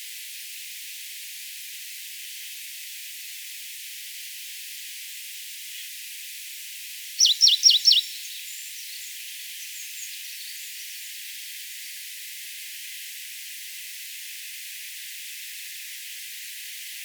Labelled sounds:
Dusky Warbler (Phylloscopus fuscatus)
- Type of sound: song